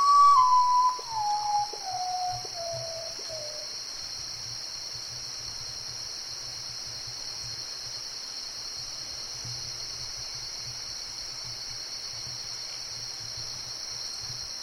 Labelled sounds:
Common Potoo (Nyctibius griseus)
- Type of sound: song